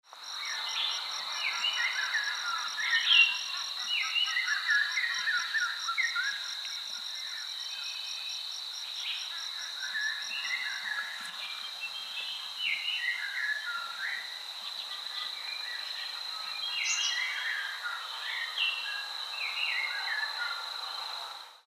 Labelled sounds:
Rwenzori Hill Babbler (Sylvia atriceps)
- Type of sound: song
- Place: Echuya Central Forest Reserve, Kabale, Western Region, Uganda
- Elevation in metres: 2400
- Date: 2015-02-25 08:02